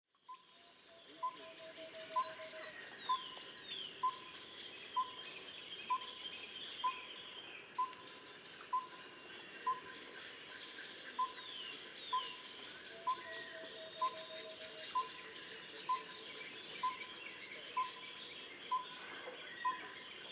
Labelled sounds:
Red-rumped Tinkerbird (Pogoniulus atroflavus)
- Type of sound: song
- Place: Kakum NP, Ghana
- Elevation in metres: 140
- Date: 2017-11-04 09:27